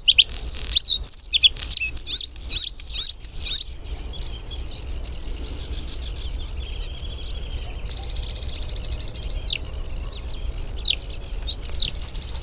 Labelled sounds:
Bluethroat (Luscinia svecica)
- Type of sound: song